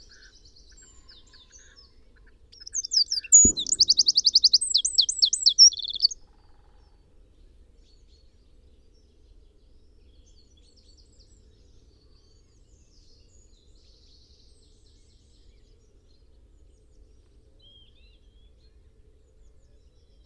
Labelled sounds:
Eurasian Wren (Troglodytes troglodytes)
- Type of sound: song
- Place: Ryedale District (near West Lutton), North Yorkshire, England, United Kingdom
- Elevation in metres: 100
- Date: 2016-03-31 05:39